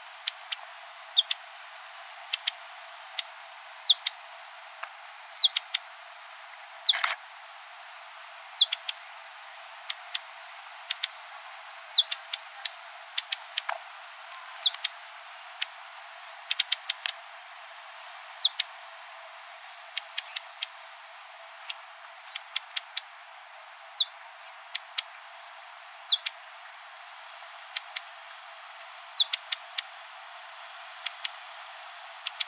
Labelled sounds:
Bluethroat (Luscinia svecica)
- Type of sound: begging call